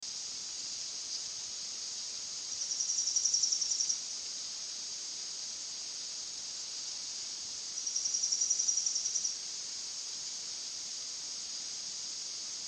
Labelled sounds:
Temminck's Seedeater (Sporophila falcirostris)
- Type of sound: song
- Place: APA das Ilhas Fluviais do Rio Itajaí-açu, Blumenau, Santa Catarina, Brazil
- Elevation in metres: 25
- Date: 2006-10-08
- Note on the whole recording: first documented record in the state of Santa Catarina